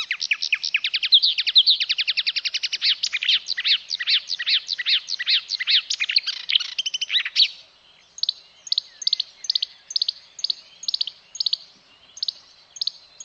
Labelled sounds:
Marsh Warbler (Acrocephalus palustris)
- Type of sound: song